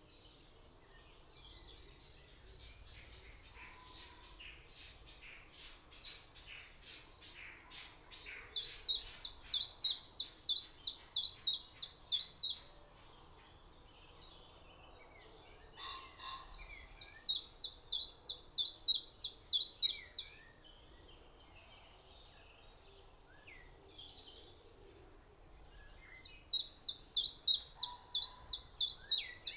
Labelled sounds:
Common Chiffchaff (Phylloscopus collybita)
- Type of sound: song